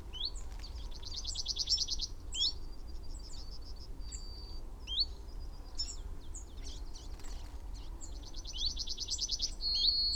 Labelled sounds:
Common Chiffchaff (Phylloscopus collybita)